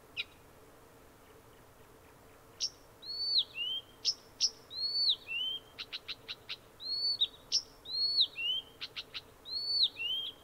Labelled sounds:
Blyth's Reed Warbler (Acrocephalus dumetorum)